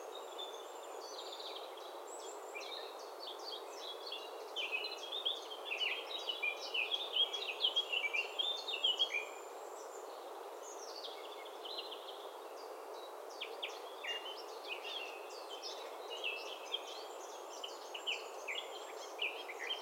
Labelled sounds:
Eurasian Blackcap (Sylvia atricapilla)
- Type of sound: song